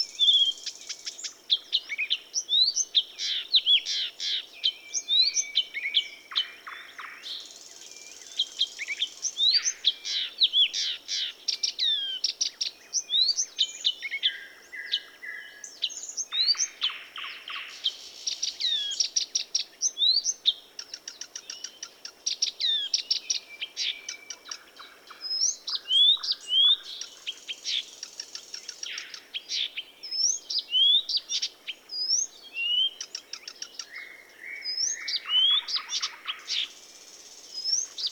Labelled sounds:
Blyth's Reed Warbler (Acrocephalus dumetorum)